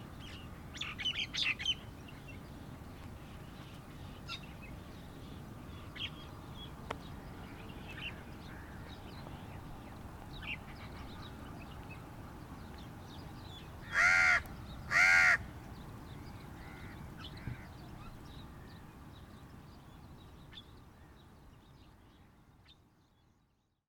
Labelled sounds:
House Crow (Corvus splendens)
- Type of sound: call